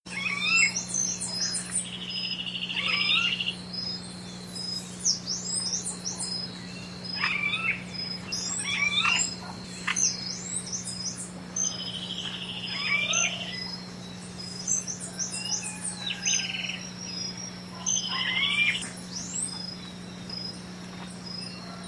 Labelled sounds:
Spectacled Thrush (Turdus nudigenis)
- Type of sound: call, song
- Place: Altamira, Barinas, Venezuela
- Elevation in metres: 120
- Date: 2000-12-15 00:00